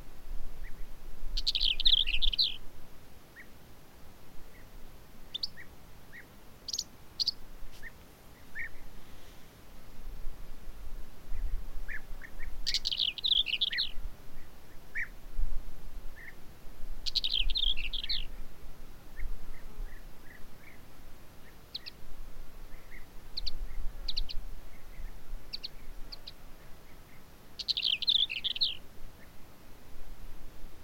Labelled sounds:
Western Black-eared Wheatear (Oenanthe hispanica)
- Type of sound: song